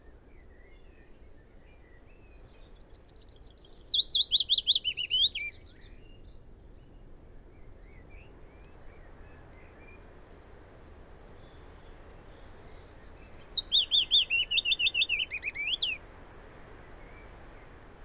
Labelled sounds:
Willow Warbler (Phylloscopus trochilus)
- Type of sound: song
- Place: Ryedale District (near West Lutton), North Yorkshire, England, United Kingdom
- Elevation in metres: 100
- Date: 2016-05-01 07:42